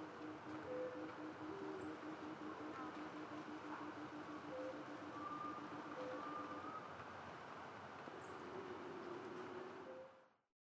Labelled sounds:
Black-girdled Barbet (Capito dayi)
- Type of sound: song